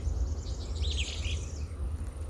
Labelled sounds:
Small-billed Elaenia (Elaenia parvirostris)
- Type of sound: call, song
- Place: Near Eclusa, Capão do Leão, Rio Grande do Sul, Brazil
- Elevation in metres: 10
- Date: 2019-10-01 08:30
- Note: In border of restinga forest